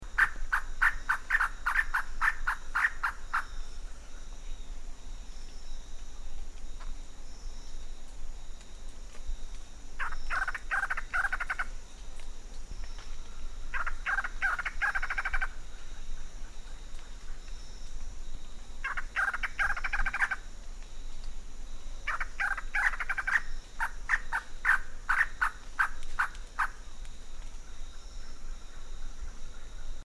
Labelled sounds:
Bananal Antbird (Cercomacra ferdinandi)
- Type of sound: call, duet, song
- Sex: female, male
- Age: adult
- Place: Fazenda Fartura, Santana do Araguaia, Pará, Brazil
- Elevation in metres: 190
- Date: 2022-05-27 09:10